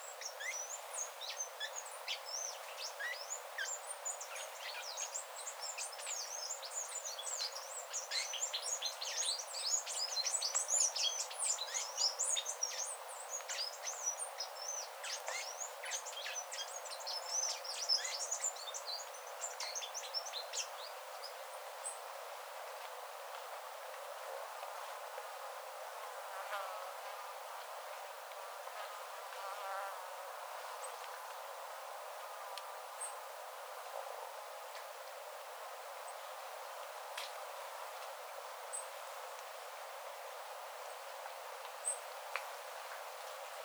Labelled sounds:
Rufous-browed Hemispingus (Poospiza rufosuperciliaris)